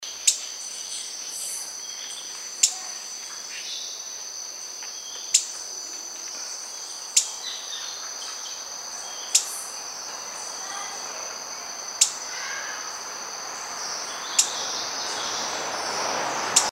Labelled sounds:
Sulphur-rumped Myiobius (Myiobius sulphureipygius)
- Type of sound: call
- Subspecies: aureatus
- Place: Estación Biológica Las Cruces, San Vito de Coto Brus, Puntarenas, Costa Rica
- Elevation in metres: 1200
- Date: 2012-07-05
- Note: near its hanging nest in open forest edge